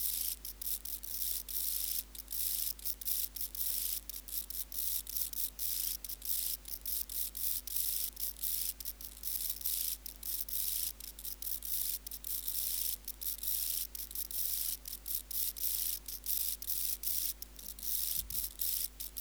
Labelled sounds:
Chorthippus karelini
- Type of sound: courtship song